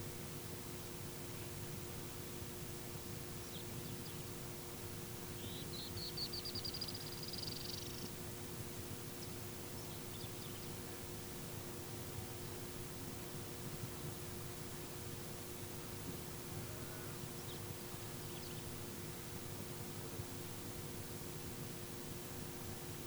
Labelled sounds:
Many-striped Canastero (Asthenes flammulata)
- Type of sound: song